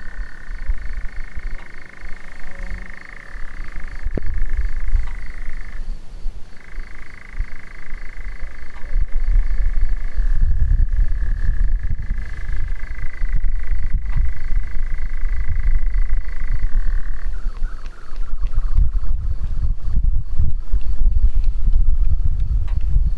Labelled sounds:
European Nightjar (Caprimulgus europaeus)
- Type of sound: song